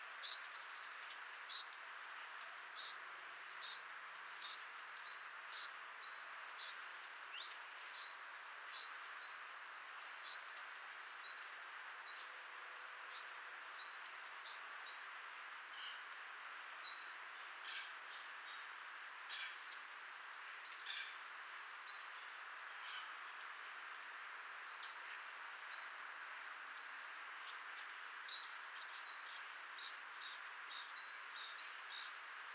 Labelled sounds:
Common Cuckoo (Cuculus canorus)
- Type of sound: begging call